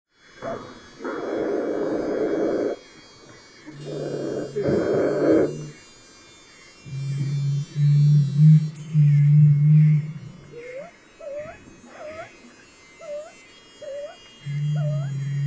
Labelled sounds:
Bare-faced Curassow (Crax fasciolata)
- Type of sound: song
- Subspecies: fasciolata
- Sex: female, male
- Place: Cristalino Jungle Lodge, MT, Brazil
- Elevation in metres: 260
- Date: 2011-09-11 06:30
- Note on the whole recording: Natural vocalization. Male singing typical song, female creating underslurring whistles followed by harsh rasping noises. Sorry for the ugly cut, had to butcher it with filters to relieve the terrible bug noise, male song amplified